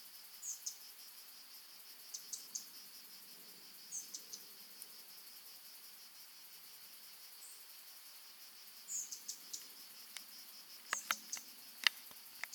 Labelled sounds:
Spotted Flycatcher (Muscicapa striata)
- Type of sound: song